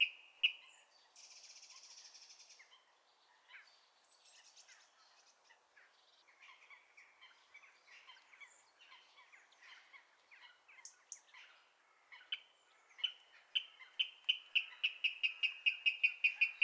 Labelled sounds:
Water Rail (Rallus aquaticus)
- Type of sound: song